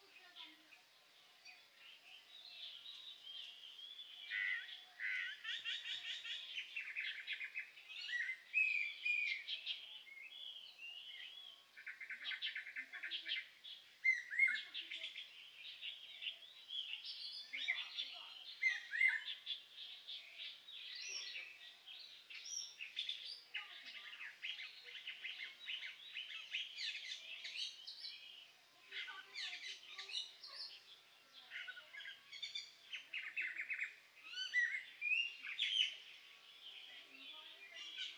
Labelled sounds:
Chinese Blackbird (Turdus mandarinus)
- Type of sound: song